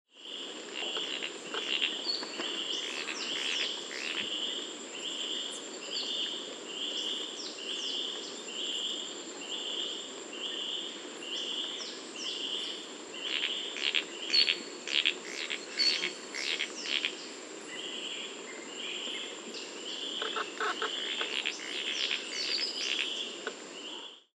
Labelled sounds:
Black-tailed Tityra (Tityra cayana)
- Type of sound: call
- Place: Mozeskreek area, W Suriname, Suriname
- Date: 2014-03-12 12:00